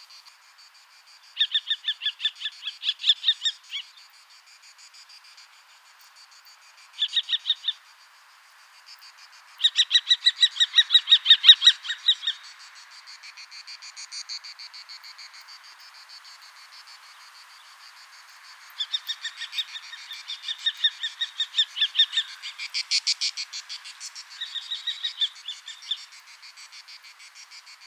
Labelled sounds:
Common Kestrel (Falco tinnunculus)